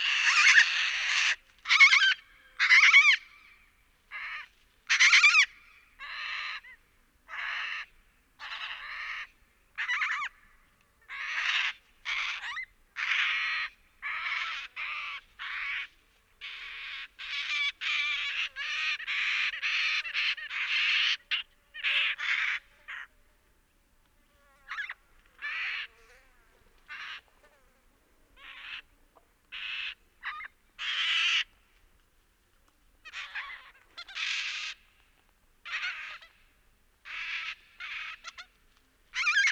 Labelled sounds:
Major Mitchell's Cockatoo (Lophochroa leadbeateri)
- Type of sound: call